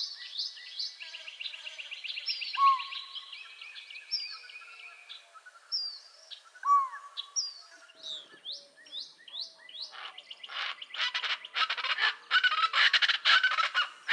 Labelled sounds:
Sinaloa Crow (Corvus sinaloae)
- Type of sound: call